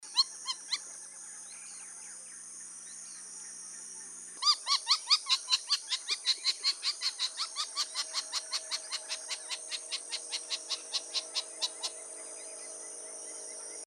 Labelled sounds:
Wattled Jacana (Jacana jacana)
- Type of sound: call, flight call
- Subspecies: melanopygia
- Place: Finca Campo Alegre, Arauca, Colombia
- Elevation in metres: 120
- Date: 2022-11-07 05:56
- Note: Adult chasing an immature